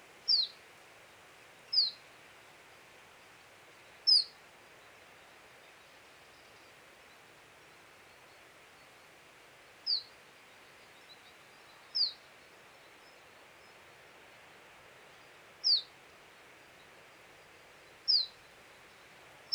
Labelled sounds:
Iberian Chiffchaff (Phylloscopus ibericus)
- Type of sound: call
- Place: Arrondissement de Montpellier (near Sète), Hérault, Occitanie, France
- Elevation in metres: 50
- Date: 2023-04-22 08:00